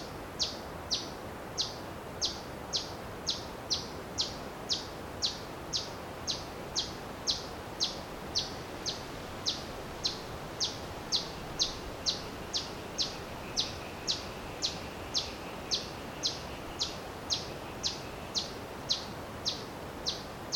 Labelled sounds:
Common Bush Tanager (Chlorospingus flavopectus)